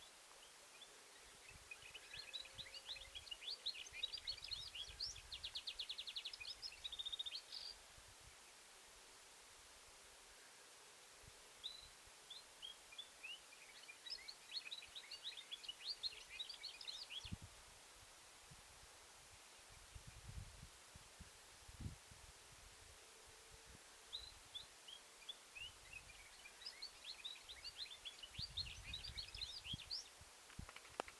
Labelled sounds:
Yemen Linnet (Linaria yemenensis)
- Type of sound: song
- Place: Abha, Aseer Province, Saudi Arabia
- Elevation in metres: 2600
- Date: 2020-01-04 07:00